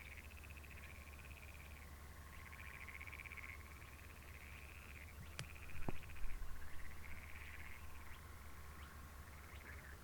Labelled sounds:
Spotted Crake (Porzana porzana)
- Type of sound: song